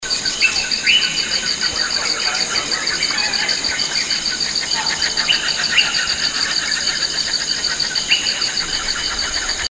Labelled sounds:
Common Bulbul (Pycnonotus barbatus)
- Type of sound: song
- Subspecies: gabonensis
- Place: Campo Ma'an Reserve, Cameroon
- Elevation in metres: 100
- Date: 2012-03-26
- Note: Recorded in the open area around the village